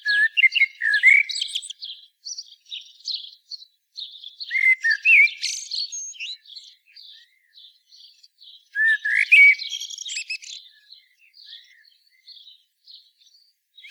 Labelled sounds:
Common Blackbird (Turdus merula)
- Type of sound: song